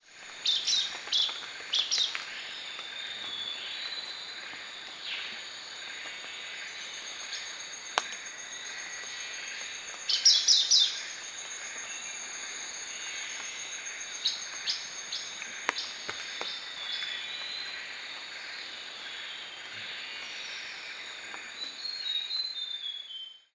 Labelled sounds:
Brown Fulvetta (Alcippe brunneicauda)
- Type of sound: call
- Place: Borneo Highlands Resort, Sarawak, Malaysia
- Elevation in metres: 950
- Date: 2018-06-28 08:13